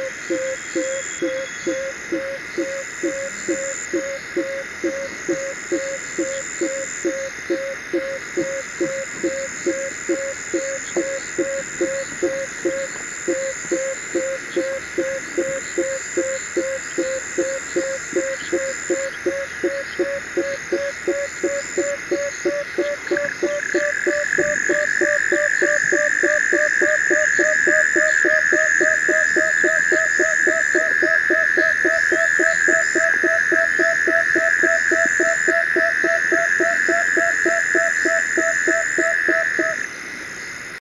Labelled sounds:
Chestnut-headed Flufftail (Sarothrura lugens)
- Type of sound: song